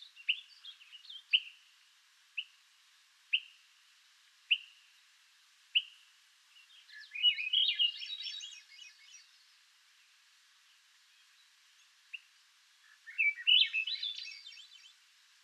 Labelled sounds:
Swainson's Thrush (Catharus ustulatus)